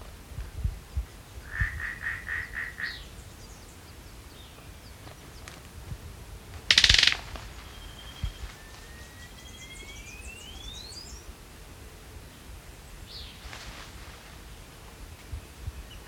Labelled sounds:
Sickle-winged Guan (Chamaepetes goudotii)
- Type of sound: song